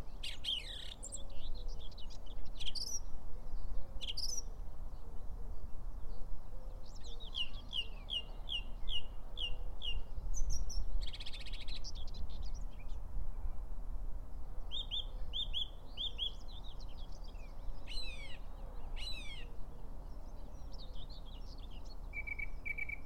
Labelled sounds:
Song Thrush (Turdus philomelos)
- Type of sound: song